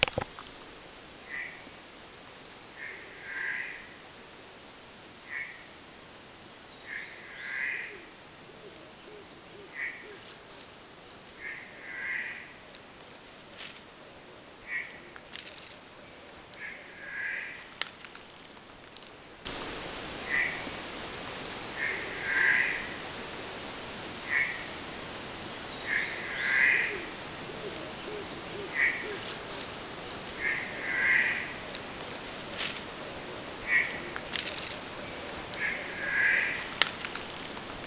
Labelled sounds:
Kai Cicadabird (Edolisoma dispar)
- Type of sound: song
- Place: Lakawahi area, southern peninsula, Romang Island, Indonesia
- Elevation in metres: 300
- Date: 2010-10-26 08:30
- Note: In mixed open secondary tropical forest and Eucalyptus woodland, to about 10-20 m tall 19 secs of original recording, then the 19 secs repeated at x3 amplification